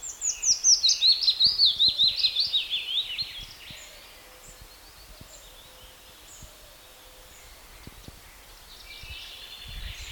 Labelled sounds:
Willow Warbler (Phylloscopus trochilus)
- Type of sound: song